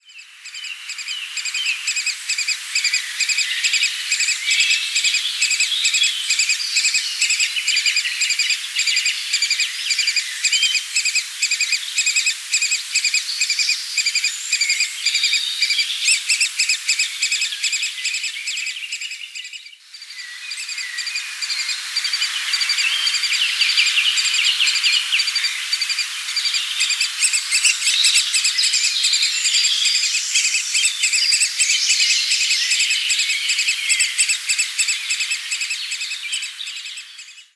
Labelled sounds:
Great Spotted Woodpecker (Dendrocopos major)
- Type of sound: begging call
- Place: Corleto Perticara, Potenza, Basilicata, Italy
- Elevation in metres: 1100
- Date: 2016-05-15 18:00